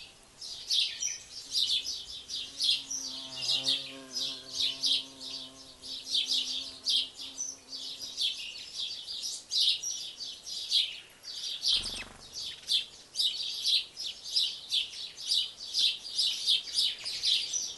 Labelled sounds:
House Sparrow (Passer domesticus)